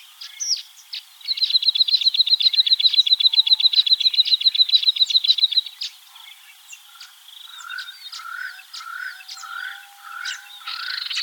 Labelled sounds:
Kalahari Scrub Robin (Cercotrichas paena)